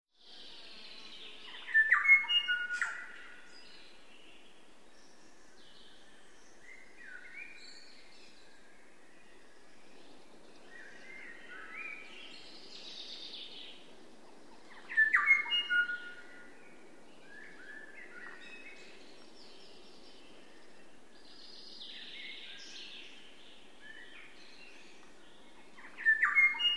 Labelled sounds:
New Zealand Bellbird (Anthornis melanura)
- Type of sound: song
- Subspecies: melanura
- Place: Hanmer Springs Forest, New Zealand
- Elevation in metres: 400
- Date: 2011-12-20